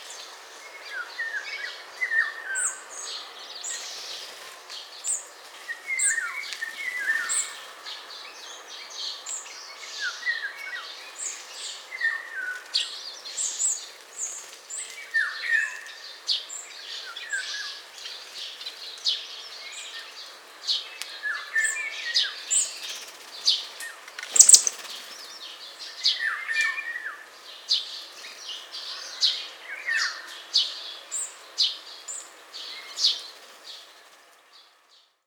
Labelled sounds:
Hawfinch (Coccothraustes coccothraustes)
- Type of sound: call